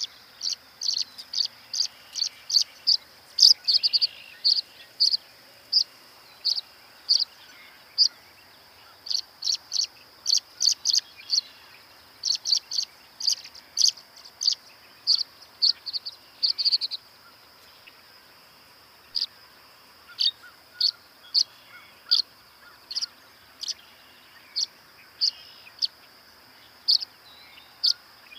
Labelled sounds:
Tree Swallow (Tachycineta bicolor)